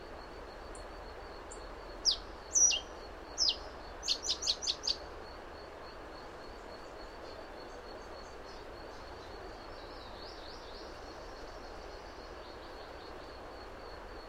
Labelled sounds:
Rusty-crowned Ground Sparrow (Melozone kieneri)
- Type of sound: RIVER IN BG, song
- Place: CAmino a los limones Tlayecac Morelos, Mexico
- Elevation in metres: 1400
- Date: 2016-07-12 17:30